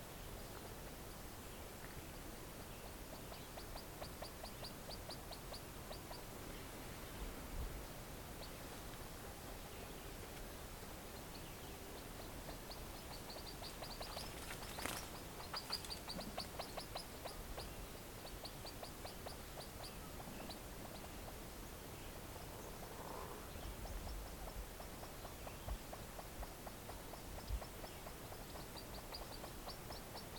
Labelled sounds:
Ruffed Grouse (Bonasa umbellus)
- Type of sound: call